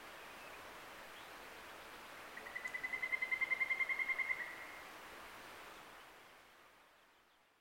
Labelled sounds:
Pileated Woodpecker (Dryocopus pileatus)
- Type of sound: song
- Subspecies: pileatus
- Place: October Mountain State Forest, Washington, Berkshire County, Massachusetts, United States
- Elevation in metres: 550
- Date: 2018-05-05 19:00